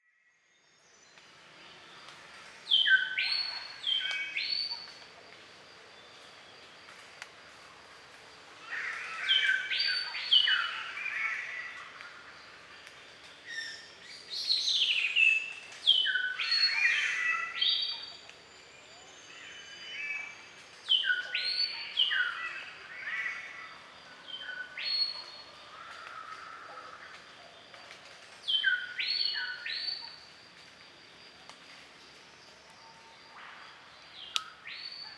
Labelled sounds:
Bower's Shrikethrush (Colluricincla boweri)
- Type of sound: song
- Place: Tully Falls National Park, Queensland, Australia
- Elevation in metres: 900
- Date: 2020-01-20 08:00